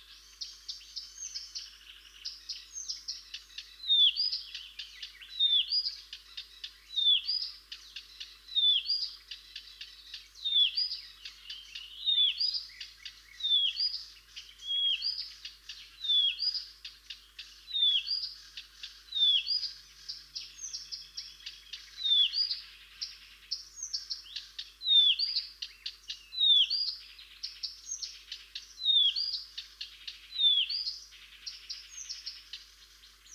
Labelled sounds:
Blyth's Reed Warbler (Acrocephalus dumetorum)
- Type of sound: song